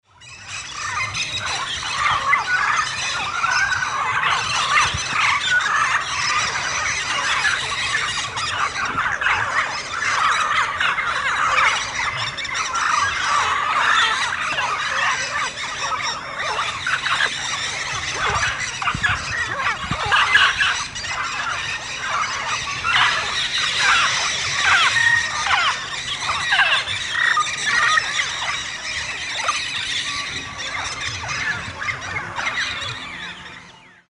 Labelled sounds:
Dusky-headed Parakeet (Aratinga weddellii)
- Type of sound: call
- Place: Orellana: Añangu, s-bank Río Napo, Ecuador
- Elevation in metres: 220
- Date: 1995-12-15 7:22